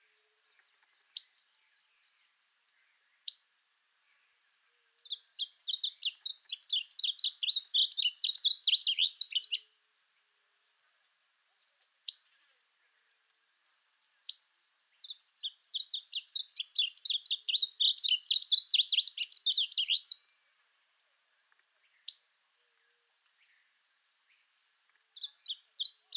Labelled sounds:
Varied Bunting (Passerina versicolor)